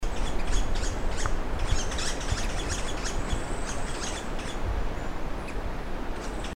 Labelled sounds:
Stripe-cheeked Woodpecker (Piculus callopterus)
- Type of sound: alarm call
- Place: Altos del Torreón, Altos de Cerro Azul, Panama
- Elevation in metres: 800
- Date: 2015-03-29 09:00
- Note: Resonse to playback